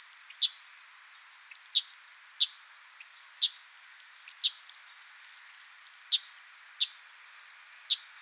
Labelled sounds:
Common Yellowthroat (Geothlypis trichas)
- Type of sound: call
- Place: Boulder, Boulder County, Colorado, United States
- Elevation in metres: 1600
- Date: 2016-11-13 08:33
- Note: A late Common Yellowthroat at the Walden Ponds complex, Boulder County, Colorado, USA